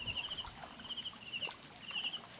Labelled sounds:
Common Sandpiper (Actitis hypoleucos)
- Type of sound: call, flight call, nocturnal flight call
- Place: Song Phi Nong, Kaeng Krachan District, Phetchaburi, Thailand
- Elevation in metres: 110
- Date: 2023-11-25 05:56